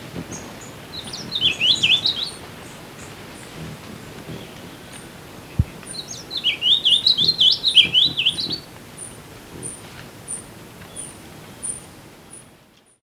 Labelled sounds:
Brown-capped Vireo (Vireo leucophrys)
- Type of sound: song